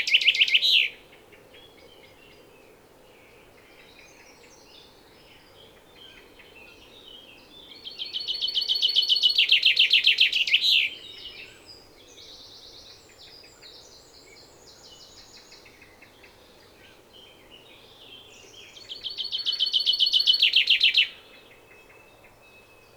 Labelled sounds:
Common Chaffinch (Fringilla coelebs)
- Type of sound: song